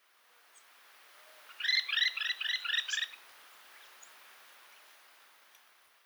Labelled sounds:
African Grey Woodpecker (Dendropicos goertae)
- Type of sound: call
- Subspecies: goertae
- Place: Lompoul, Louga Region, Senegal
- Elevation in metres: 20
- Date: 2017-01-04 09:00